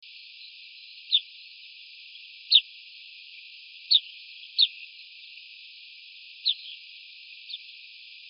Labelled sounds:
Tawny Pipit (Anthus campestris)
- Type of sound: flight call
- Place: Lommel, Limburg, Vlaams Gewest, Belgium
- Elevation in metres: 40
- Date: 2016-09-12 09:00
- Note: Telpost Kristallijn Maatheide